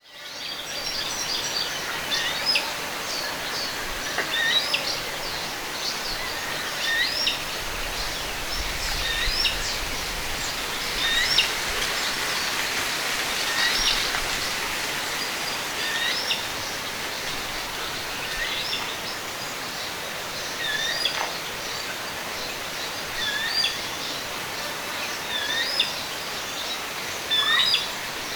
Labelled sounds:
Eurasian Coot (Fulica atra)
- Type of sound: begging call
- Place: Marjal dels Moros (Sagunt), Valencia, Comunidad Valenciana, Spain
- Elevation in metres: 0
- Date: 2020-06-18 09:56
- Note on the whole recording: Grabado desde la orilla de una laguna, con márgenes de carrizo y arbolado de ribera